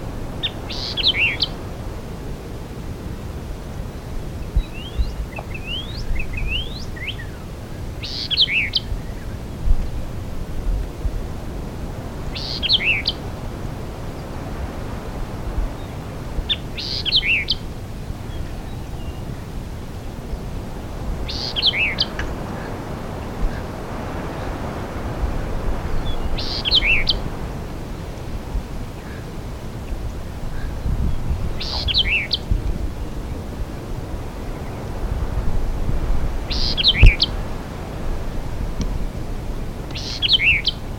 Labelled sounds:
White-eyed Vireo (Vireo griseus)
- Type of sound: song